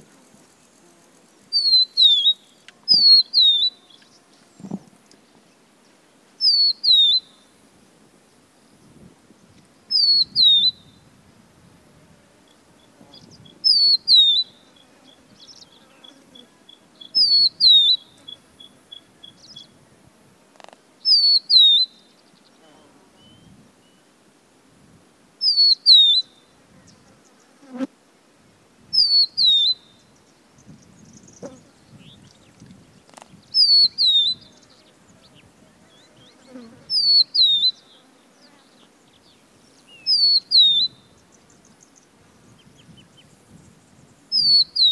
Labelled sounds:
Rufous-naped Lark (Mirafra africana)
- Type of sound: call